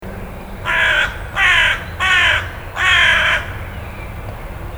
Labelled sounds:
Carrion Crow (Corvus corone)
- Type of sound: call
- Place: Rijswijkse Bos, Rijswijk, ZH, Netherlands
- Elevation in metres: 0
- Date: 2010-05-08 20:00